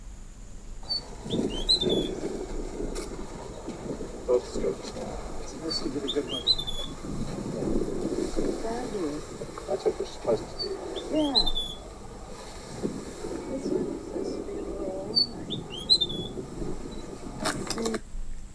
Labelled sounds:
Western Bristlebird (Dasyornis longirostris)
- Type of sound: song
- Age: adult
- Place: Arpenteur Nature Reserve, Cheynes Beach, Western Australia, Australia
- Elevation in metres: 30
- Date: 2022-10-17 09:00
- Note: An air copy from a video